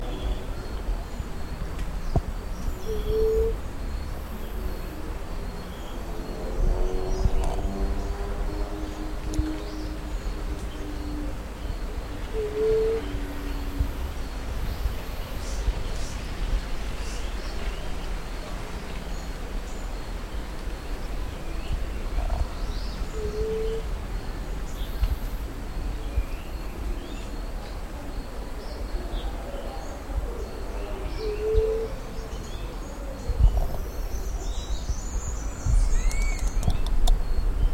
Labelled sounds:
White-tipped Dove (Leptotila verreauxi)
- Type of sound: song
- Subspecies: decolor
- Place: Cerro La Cruz o Pata Grande, Pinas, El Oro Province., Ecuador
- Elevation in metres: 1000
- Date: 2012-06-10